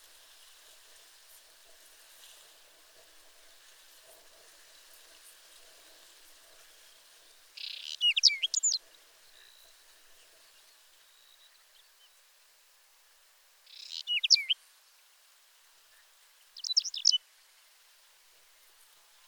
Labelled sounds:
Whinchat (Saxicola rubetra)
- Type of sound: song